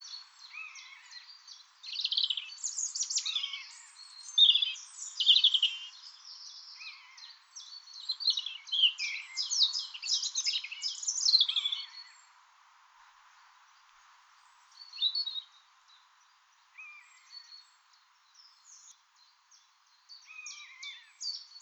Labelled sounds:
European Robin (Erithacus rubecula)
- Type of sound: song
- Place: Westbroek, De Bilt, Utrecht, Netherlands
- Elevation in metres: 0
- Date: 2015-03-24 12:59